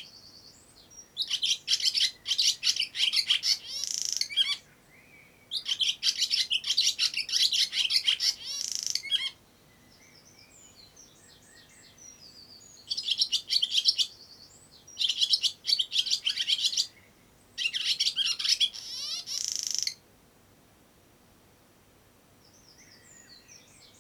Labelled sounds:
Barn Swallow (Hirundo rustica)
- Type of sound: call